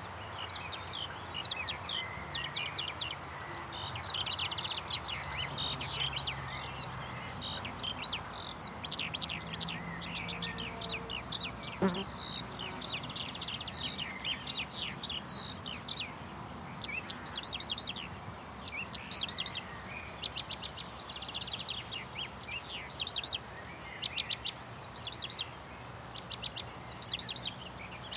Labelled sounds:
Eurasian Skylark (Alauda arvensis)
- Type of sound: song